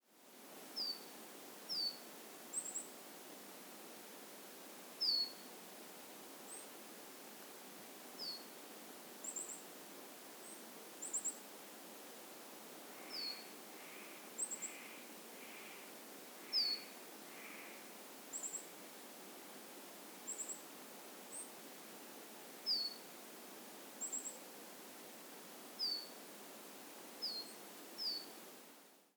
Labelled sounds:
Coal Tit (Periparus ater)
- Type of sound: call
- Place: Nüziders, Bludenz, Vorarlberg, Austria
- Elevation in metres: 1300
- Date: 2022-01-15 12:00